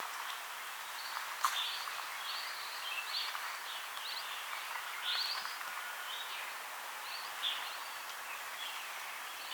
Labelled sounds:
Ashy Minivet (Pericrocotus divaricatus)
- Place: 東引資源回收場, Taiwan
- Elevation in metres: 40
- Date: 2022-04-22 06:00